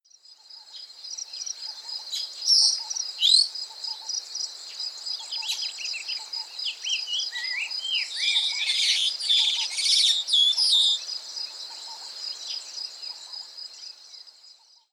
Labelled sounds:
Senegal Parrot (Poicephalus senegalus)
- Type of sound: call
- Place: Kombo South, West Coast Region, Gambia
- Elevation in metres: 20
- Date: 2018-10-19 08:30
- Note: with Ebrima W. Barry